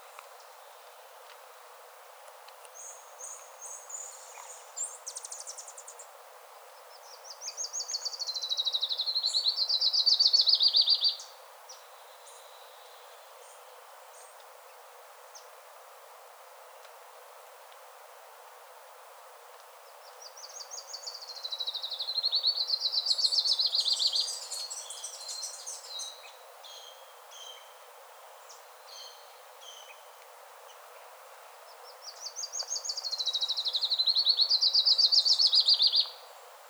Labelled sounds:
Pale-legged Warbler (Myiothlypis signata)
- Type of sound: song